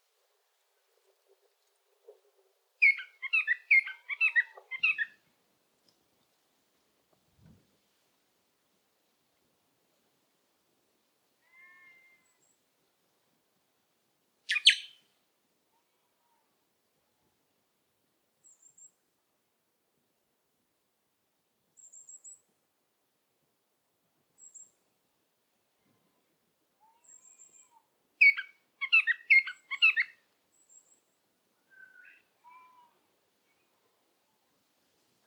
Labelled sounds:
Crescent Honeyeater (Phylidonyris pyrrhopterus)
- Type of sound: subsong